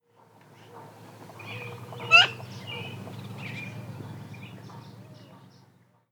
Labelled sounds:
Yellow-billed Magpie (Pica nuttalli)
- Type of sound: call
- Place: California (near Santa Margarita), San Luis Obispo County, California, United States
- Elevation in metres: 440
- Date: 2017-06-18 6:47
- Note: Bird seen up in oak tree in a savannah. There were more individuals, often in pairs, but not staying in the same location very long, and not vocalizing much